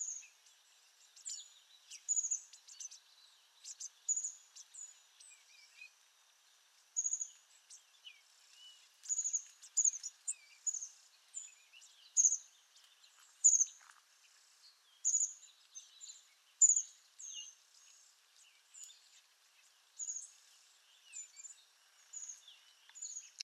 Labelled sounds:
American Bushtit (Psaltriparus minimus)
- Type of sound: call